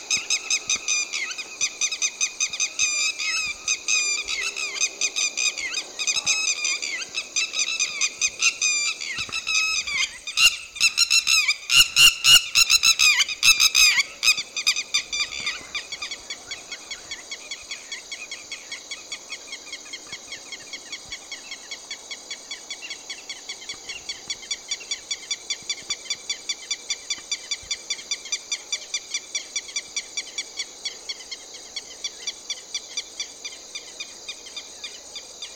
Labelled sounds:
Red-wattled Lapwing (Vanellus indicus)
- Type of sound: call